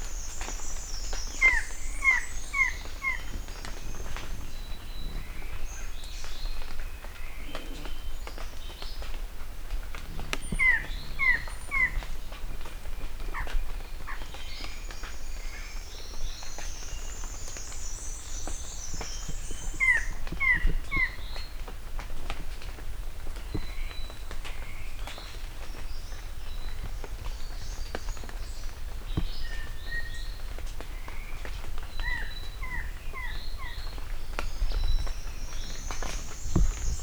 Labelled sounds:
Uniform Antshrike (Thamnophilus unicolor)
- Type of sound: song